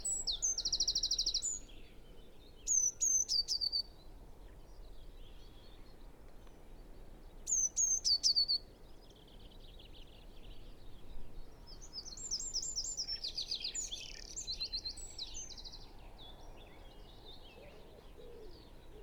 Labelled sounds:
Eurasian Blue Tit (Cyanistes caeruleus)
- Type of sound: song
- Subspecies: obscurus
- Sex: male
- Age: adult
- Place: Ryedale District (near Helperthorpe), North Yorkshire, England, United Kingdom
- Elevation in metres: 80
- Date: 2021-06-03 08:41